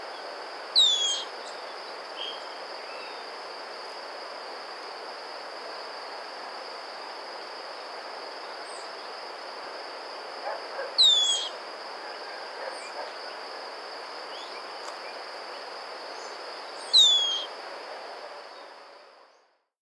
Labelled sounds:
Golden-faced Tyrannulet (Zimmerius chrysops)
- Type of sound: call
- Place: Ukuku Rural Lodge, Juntas, Ibague, Tolima, Colombia @ (4.5585, -75.3275), Colombia
- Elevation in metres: 1900
- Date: 2020-07-15 08:00